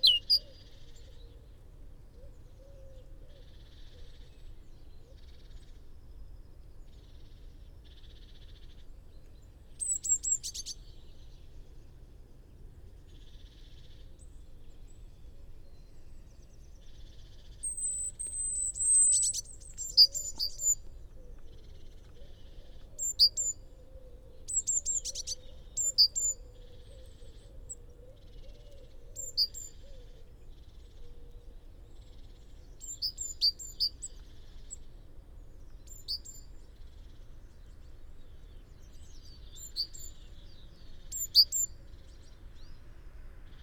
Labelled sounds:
Great Tit (Parus major)